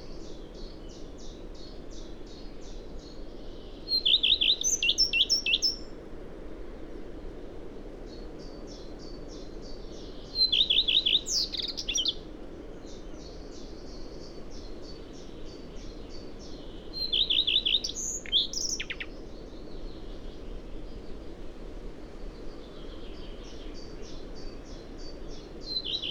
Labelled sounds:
Common Redstart (Phoenicurus phoenicurus)
- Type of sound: song